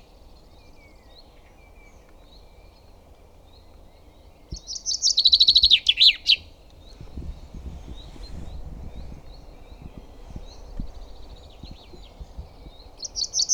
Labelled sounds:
Common Chaffinch (Fringilla coelebs)
- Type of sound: song